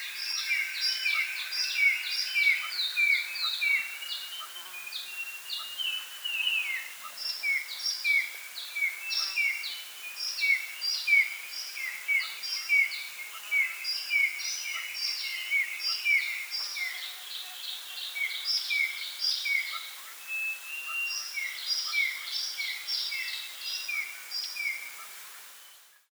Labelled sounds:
Dusky Tit (Melaniparus funereus)
- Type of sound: call